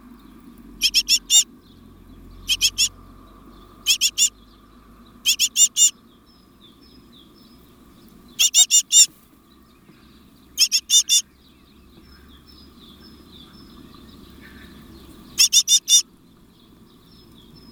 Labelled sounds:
Great Tit (Parus major)
- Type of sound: begging call